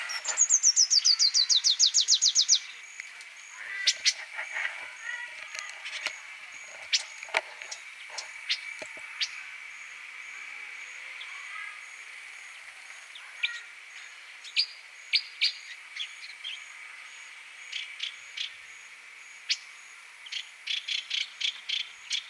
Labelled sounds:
Olive-bellied Sunbird (Cinnyris chloropygius)
- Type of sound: call, song
- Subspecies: kempi
- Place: Oke-Eri/Ogbogbo, Ijebu ode, Ogun State, Nigeria
- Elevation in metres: 120
- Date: 2018-01-29 08:00
- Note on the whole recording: four song strophes (mainly first half of recording) and towards the end a few calls probably of a female that joined eg. at 1:19, 1:31 and 1:36. In between mainly the calls and song of a Green Crombec can be heard